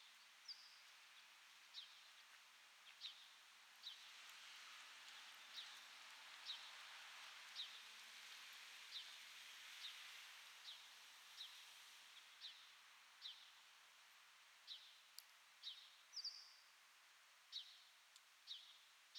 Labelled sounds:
House Sparrow (Passer domesticus)